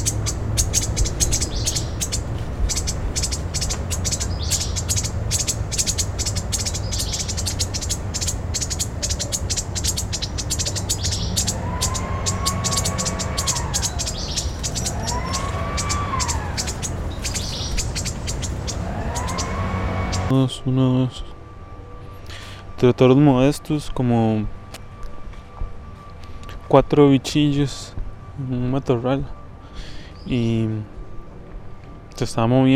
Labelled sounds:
Cabanis's Wren (Cantorchilus modestus)
- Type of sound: call